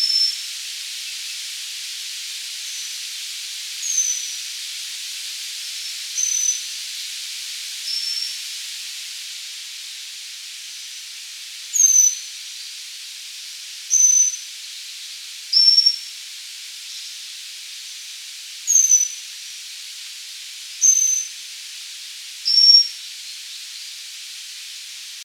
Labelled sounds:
Pygmy Cupwing (Pnoepyga pusilla)
- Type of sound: song